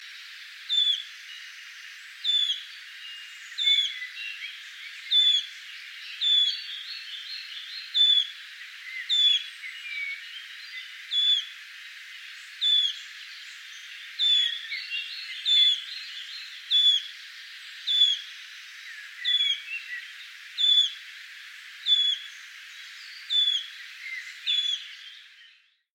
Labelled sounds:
Wood Warbler (Phylloscopus sibilatrix)
- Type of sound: call
- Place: Habkern, Interlaken District, Canton of Bern, Switzerland
- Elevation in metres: 1300
- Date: 2017-06-11 07:00
- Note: same ind. as XC380019